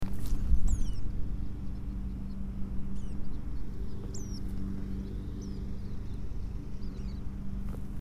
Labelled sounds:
Red-throated Pipit (Anthus cervinus)
- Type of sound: flight call
- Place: Gmina Rydzyna (near Dąbcze), leszczyński, Greater Poland Voivodeship, Poland
- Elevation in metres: 90
- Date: 2014-10-01 07:30
- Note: The recording was not modified. Three individuals were present. Lawnmower in background:)